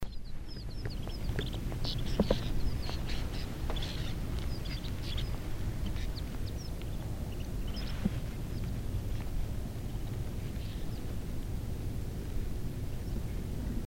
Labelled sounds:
Snow Bunting (Plectrophenax nivalis)
- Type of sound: call, flight call
- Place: Kevin Rim, Toole County, Montana, United States
- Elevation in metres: 1200
- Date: 2015-12-25 14:51